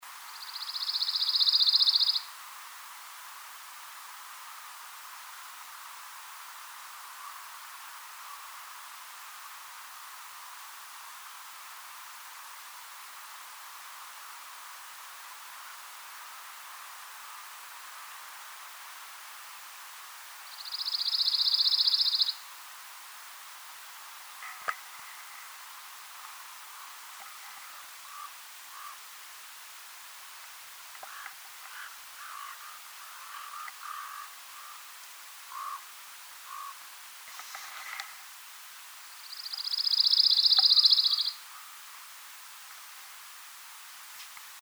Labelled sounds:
Pine Warbler (Setophaga pinus)
- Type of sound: song
- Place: Michigan (near Brimley), Chippewa County, Michigan, United States
- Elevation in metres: 260
- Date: 2016-05-29 14:00